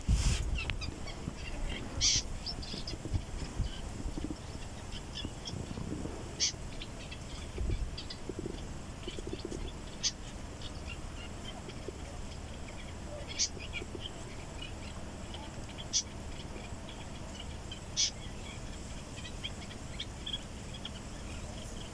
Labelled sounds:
Eurasian Reed Warbler (Acrocephalus scirpaceus)
- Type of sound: call, song
- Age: adult
- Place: Bank of River Benue (near Jimeta), Adamawa, Nigeria
- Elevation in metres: 150
- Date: 2022-01-17 15:00